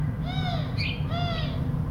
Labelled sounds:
Eurasian Collared Dove (Streptopelia decaocto)
- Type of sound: call
- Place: Troyes, Aube, Grand Est, France
- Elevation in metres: 120
- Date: 2018-11-01 07:30